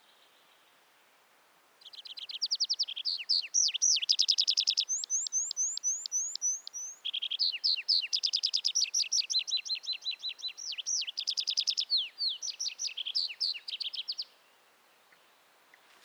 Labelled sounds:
Tree Pipit (Anthus trivialis)
- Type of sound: song